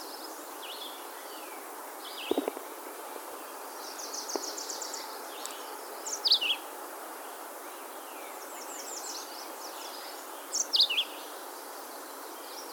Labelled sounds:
Philadelphia Vireo (Vireo philadelphicus)
- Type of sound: song